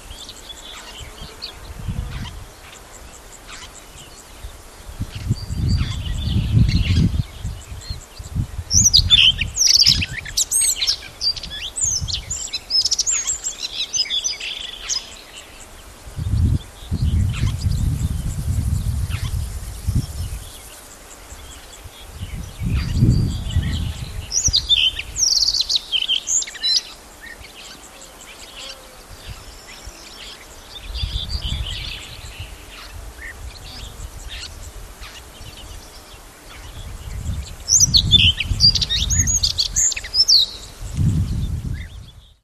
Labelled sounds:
Rufous-tailed Scrub Robin (Cercotrichas galactotes)
- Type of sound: song